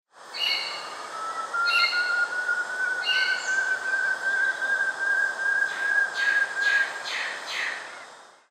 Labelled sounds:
Dwarf Koel (Microdynamis parva)
- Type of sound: call
- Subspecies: grisescens
- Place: Binai River, West Sepik Province, Papua New Guinea
- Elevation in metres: 490
- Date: 2010-02-19 17:00